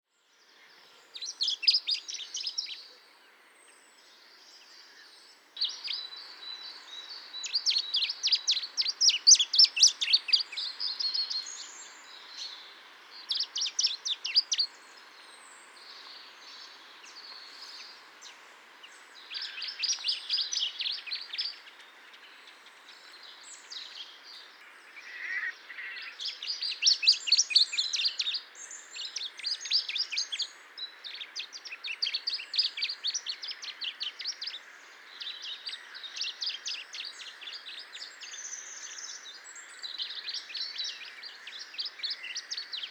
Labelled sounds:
Dusky Warbler (Phylloscopus fuscatus)
- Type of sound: song
- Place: Hornborgasjön, Västra Götaland, Sweden
- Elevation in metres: 120
- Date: 2020-04-07 07:39